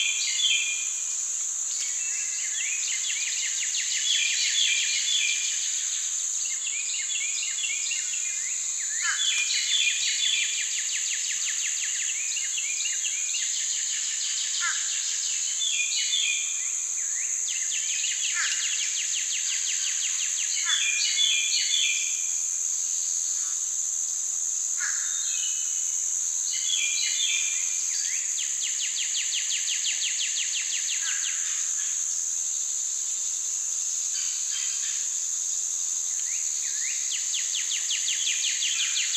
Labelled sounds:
Carolina Wren (Thryothorus ludovicianus)
- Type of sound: song